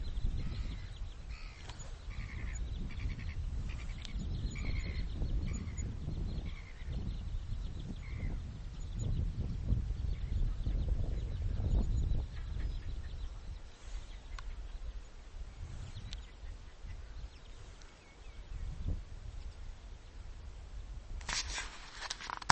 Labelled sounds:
Wood Sandpiper (Tringa glareola)
- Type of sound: flight call
- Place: Gmina Zator (near Rozkochów), Powiat oświęcimski, Małopolskie, Poland
- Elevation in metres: 220
- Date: 2021-04-25 12:15